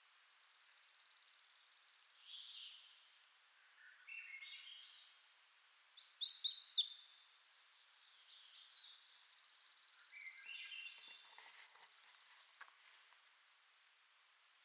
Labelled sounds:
Magnolia Warbler (Setophaga magnolia)
- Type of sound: song